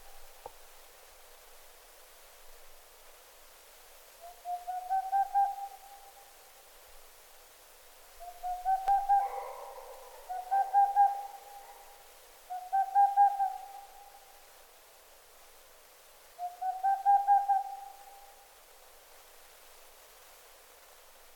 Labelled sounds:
Boreal Owl (Aegolius funereus)
- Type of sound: song